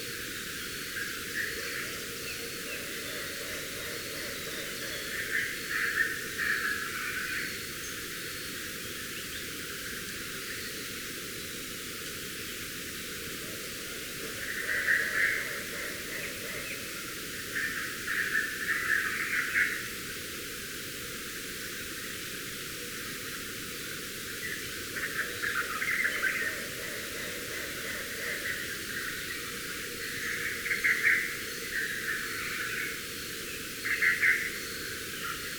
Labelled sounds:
Little Greenbul (Eurillas virens)
- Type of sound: song